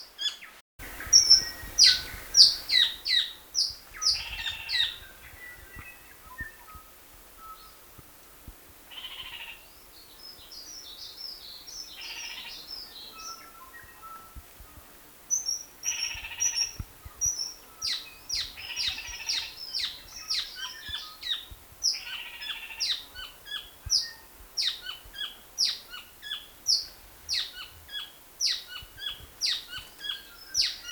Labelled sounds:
South Island Saddleback (Philesturnus carunculatus)